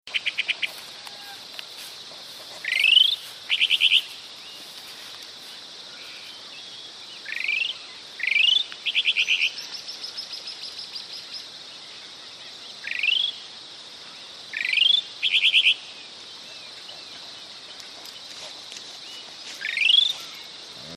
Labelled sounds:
Chalk-browed Mockingbird (Mimus saturninus)
- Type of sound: song
- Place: Viçosa, Minas Gerais, Brazil
- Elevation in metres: 800
- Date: 2013-04-27 08:30